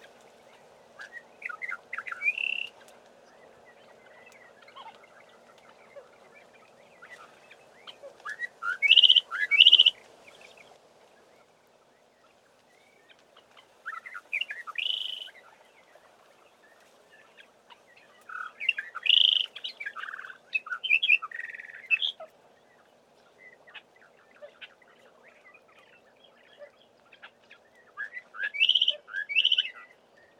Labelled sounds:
Lesser Swamp Warbler (Acrocephalus gracilirostris)
- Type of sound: song